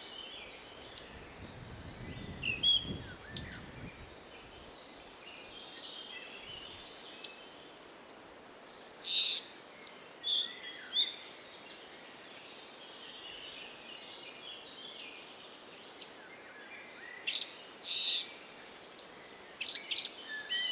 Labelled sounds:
Collared Flycatcher (Ficedula albicollis)
- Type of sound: song